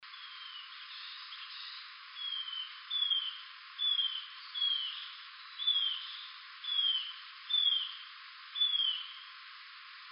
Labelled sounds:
Alagoas Antwren (Myrmotherula snowi)
- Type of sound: call
- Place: Fazenda Bananeiras, Estação Ecológica de Murici, State of Alagoas, Brazil
- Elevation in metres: 550
- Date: 2010-02-21 07:00